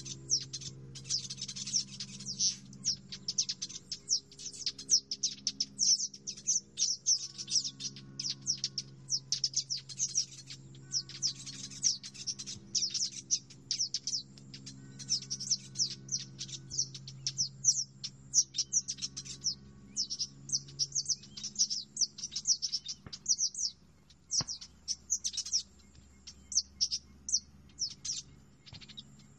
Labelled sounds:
Black-headed Weaver (Ploceus melanocephalus)